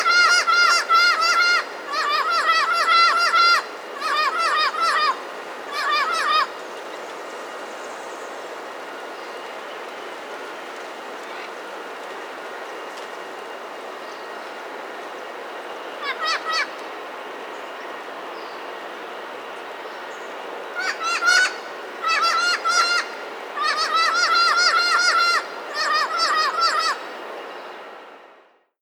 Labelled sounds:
Yellow-crowned Amazon (Amazona ochrocephala)
- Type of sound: call
- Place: Ancón (near Panamá), Panamá, Panamá, Panama
- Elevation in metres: 0
- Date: 2019-01-31 17:00